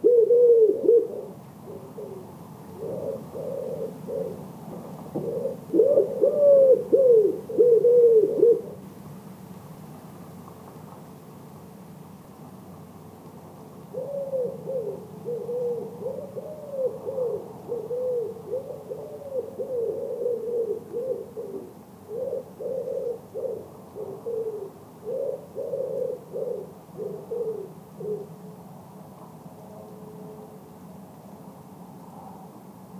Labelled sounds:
Common Wood Pigeon (Columba palumbus)
- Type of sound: song